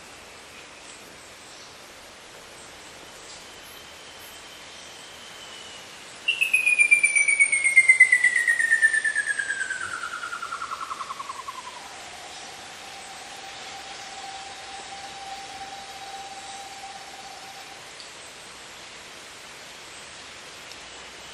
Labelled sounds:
Slaty Bristlefront (Merulaxis ater)